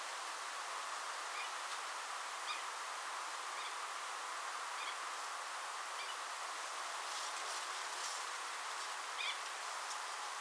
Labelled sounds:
Black-tailed Godwit (Limosa limosa)
- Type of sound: nocturnal flight call, anthropogenic
- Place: Great Britain (near Shirley), West Midlands, England, United Kingdom
- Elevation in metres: 130
- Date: 2023-08-04 00:30